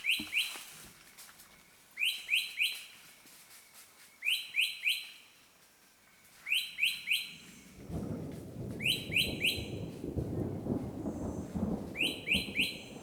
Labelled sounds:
Dusky Long-tailed Cuckoo (Cercococcyx mechowi)
- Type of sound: call, song
- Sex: male
- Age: adult
- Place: Lobeke National Park, Petite savanna, Cameroon
- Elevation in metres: 420
- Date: 2019-03-13 09:30
- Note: Maybe same male as XC530207